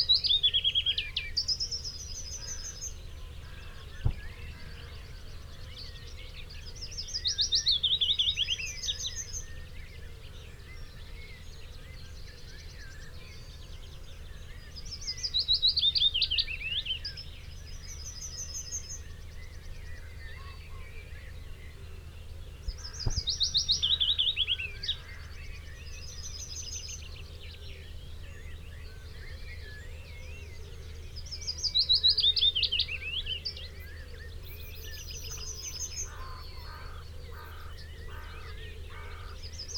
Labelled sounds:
Willow Warbler (Phylloscopus trochilus)
- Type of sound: song